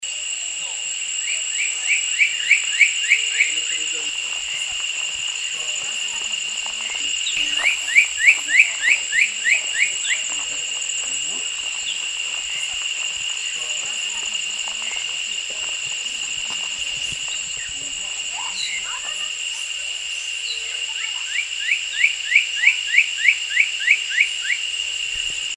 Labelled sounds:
Cocoa Woodcreeper (Xiphorhynchus susurrans)
- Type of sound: song
- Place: Bosque del Rio Tigre Lodge, Osa Peninsula, Costa Rica
- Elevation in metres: 130
- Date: 2014-01-22 15:00